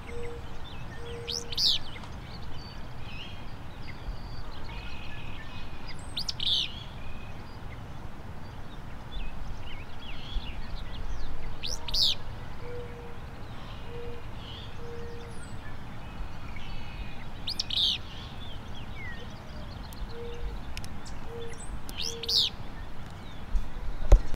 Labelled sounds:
Willow Flycatcher (Empidonax traillii)
- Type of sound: song